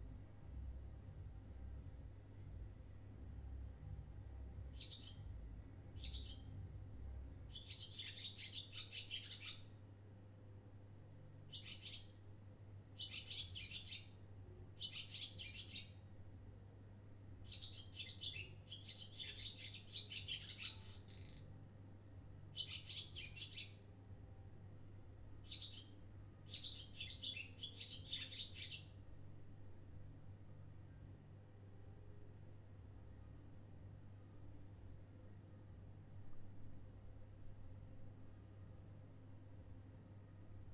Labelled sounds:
Barn Swallow (Hirundo rustica)
- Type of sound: song